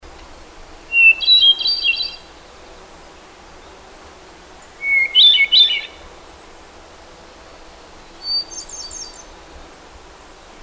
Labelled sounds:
Hermit Thrush (Catharus guttatus)
- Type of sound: song
- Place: Appalachian Trail, near New Found Gap, Sevier, Tennessee, United States
- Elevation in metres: 1700
- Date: 2013-06-23 08:00
- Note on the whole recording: After playback of XC139633. After settling on a Fraser Fir at the top